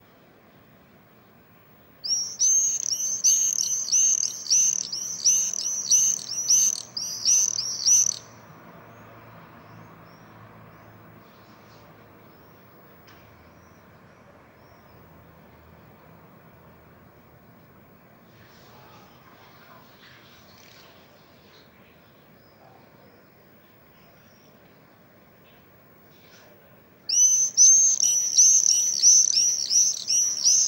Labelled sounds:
Common Swift (Apus apus)
- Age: adult
- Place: Observatoriegatan (near Stockholm), Stockholm Municipality, Stockholms län, Sweden
- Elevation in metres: 40
- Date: 2023-07-26 06:00
- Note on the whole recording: Not shure if there is/are one or two adult birds,giving calls from the nest.Neighter if you shall call it song or contact calls